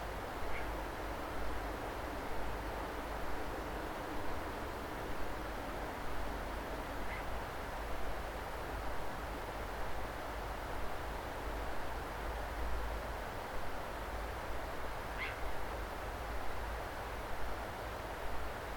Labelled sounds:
Grey Heron (Ardea cinerea)
- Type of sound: call, flight call
- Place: Ambazac, Haute-Vienne, Nouvelle-Aquitaine, France
- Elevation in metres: 360
- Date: 2021-04-20 03:00
- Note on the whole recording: Ardea cinerea ? but heard little bit like purpurea no ?